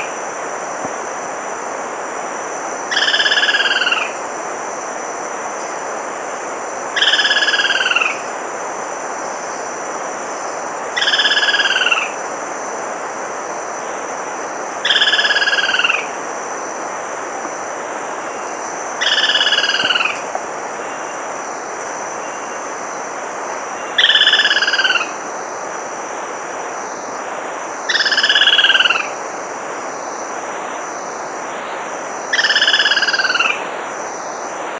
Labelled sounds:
Chestnut-crowned Foliage-gleaner (Automolus rufipileatus)
- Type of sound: song